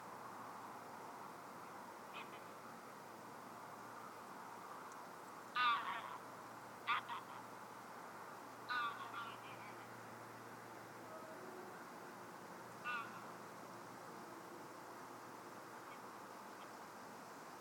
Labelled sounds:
Greylag Goose (Anser anser)
- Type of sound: nocturnal flight call
- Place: Coulaines, Sarthe, Pays de la Loire, France
- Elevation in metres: 50
- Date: 2020-10-14 23:30